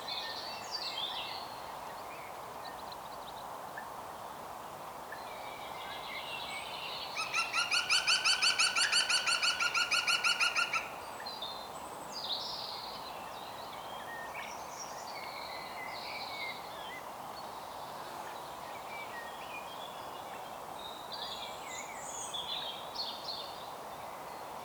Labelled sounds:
European Green Woodpecker (Picus viridis)